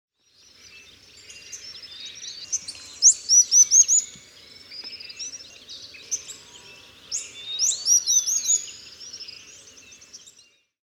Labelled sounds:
Crowned Slaty Flycatcher (Griseotyrannus aurantioatrocristatus)